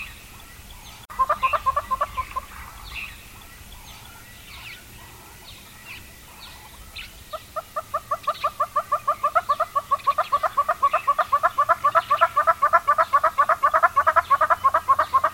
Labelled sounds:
Southern Yellow-billed Hornbill (Tockus leucomelas)
- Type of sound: call
- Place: Zaagkuildrift road to Kgomo-Kgomo, Gauteng, South Africa
- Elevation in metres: 1000
- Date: 2015-12-13 05:30
- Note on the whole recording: A bird seen sitting in the top of a tree and singing before sunrise of a hot summer's day